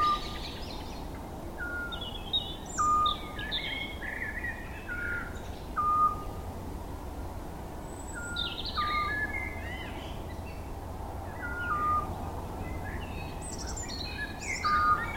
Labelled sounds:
Eurasian Scops Owl (Otus scops)
- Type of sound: song